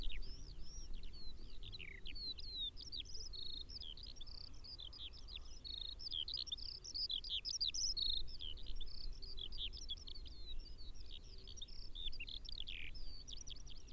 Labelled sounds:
Eurasian Skylark (Alauda arvensis)
- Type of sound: song
- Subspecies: arvensis
- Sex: male
- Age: adult
- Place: Ryedale District (near West Lutton), North Yorkshire, England, United Kingdom
- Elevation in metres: 120
- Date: 2023-07-06 07:13